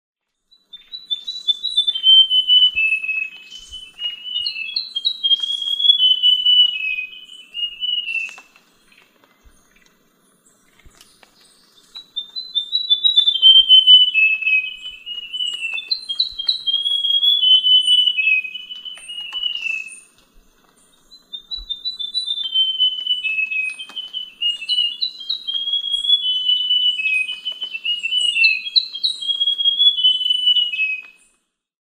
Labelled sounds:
Russet-crowned Warbler (Myiothlypis coronata)
- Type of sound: song
- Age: adult
- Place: Mindo, Pichincha, Ecuador
- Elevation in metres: 2050
- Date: 2020-02-25 09:00